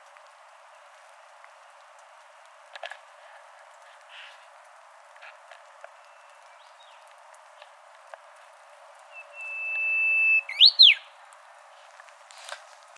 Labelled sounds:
Brown-flanked Bush Warbler (Horornis fortipes)
- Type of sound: song